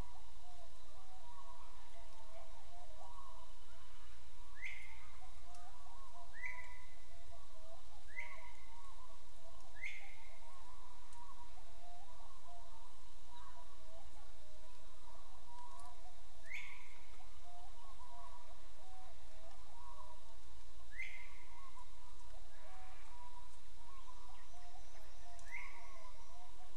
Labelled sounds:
Blue-faced Honeyeater (Entomyzon cyanotis)
- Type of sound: call